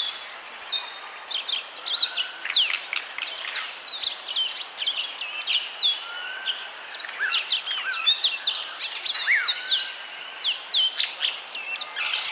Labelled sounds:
Yellow-fronted Canary (Crithagra mozambica)